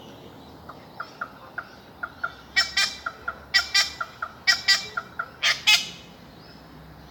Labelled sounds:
Little Wattlebird (Anthochaera chrysoptera)
- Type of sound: dawn song
- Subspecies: chrysoptera
- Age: adult
- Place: Wollongong, Wollongong City Council, New South Wales, Australia
- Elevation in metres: 0
- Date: 2021-03-10 06:28